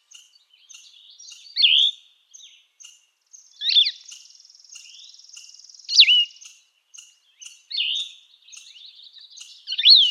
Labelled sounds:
Cassin's Vireo (Vireo cassinii)